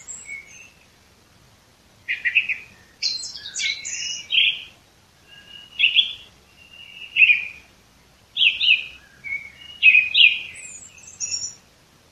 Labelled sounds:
Song Thrush (Turdus philomelos)